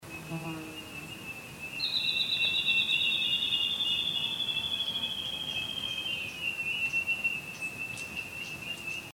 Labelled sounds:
Sierra Nevada Antpitta (Grallaria spatiator)
- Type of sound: song
- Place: Magdalena: San Lorenzo ridge, Sierra Nevada de Santa Marta, Colombia
- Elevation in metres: 2580
- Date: 2007-02-06 08:55
- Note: Humid forest. Krabbe (2008) cut 5. Tape reference: B 108